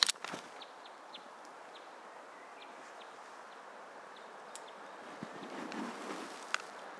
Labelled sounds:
Red Crossbill (Loxia curvirostra)
- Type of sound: call, flight call
- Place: Whinfell Forest, Cumbria, England, United Kingdom
- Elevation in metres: 200
- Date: 2016-06-02 16:30
- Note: N6. Identification confirmed by Ralph Martin. Recorded using a Sony PCM-M10 digital audio recorder. Edited using Audacity; normalised, high pass and low pass filters